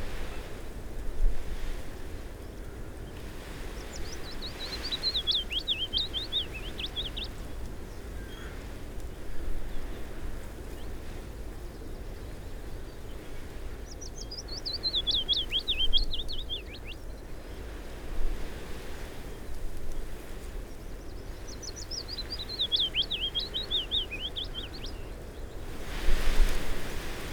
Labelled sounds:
Willow Warbler (Phylloscopus trochilus)
- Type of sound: song